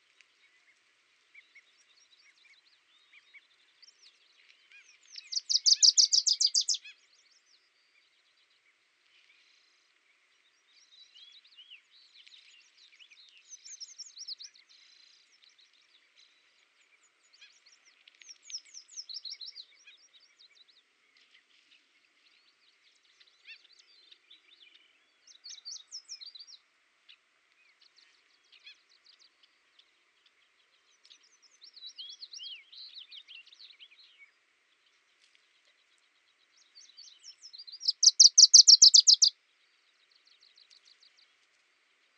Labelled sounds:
Wilson's Warbler (Cardellina pusilla)
- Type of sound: song